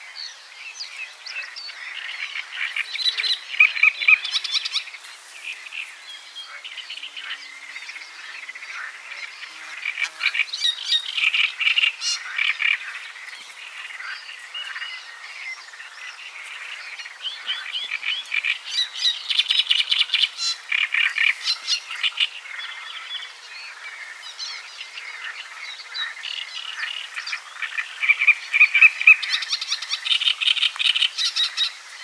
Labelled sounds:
Great Reed Warbler (Acrocephalus arundinaceus)
- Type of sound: song
- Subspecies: arundinaceus
- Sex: male
- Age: adult
- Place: Unteres Odertal (Nationalpark)--Heuzugwiesen, Germany
- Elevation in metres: 0
- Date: 2023-05-30 19:30